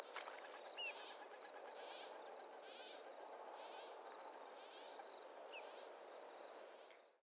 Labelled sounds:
White-cheeked Pintail (Anas bahamensis)
- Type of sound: flight call
- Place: Humedal Rio Lluta, Chile
- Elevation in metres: 10
- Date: 2020-02-05 08:40
- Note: ZOOM0046_Tr1. - Pato Gargantillo.WAV